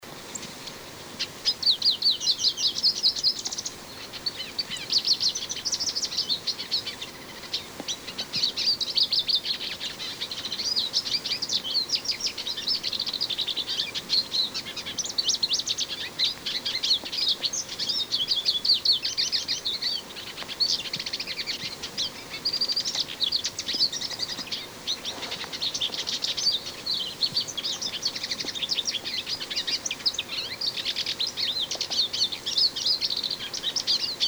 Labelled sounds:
Hooded Siskin (Spinus magellanicus)
- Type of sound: song
- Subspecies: bolivianus
- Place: Oruro: Callipampa, Bolivia
- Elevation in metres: 3680
- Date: 1984-01-06
- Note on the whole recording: Ref. tape 2B 173-185, -191